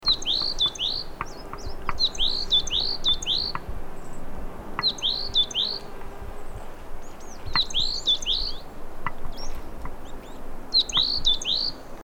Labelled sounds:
Rufous-vented Tit (Periparus rubidiventris)
- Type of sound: song
- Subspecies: beavani
- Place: Ganggongling Pass, Jiuzhaigou-Songpan highway, Sichuan, China
- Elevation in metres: 3600
- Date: 2012-05-26 08:05